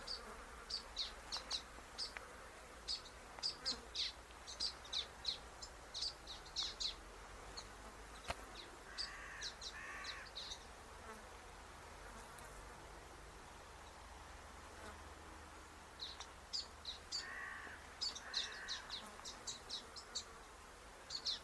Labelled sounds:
Common Waxbill (Estrilda astrild)
- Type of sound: call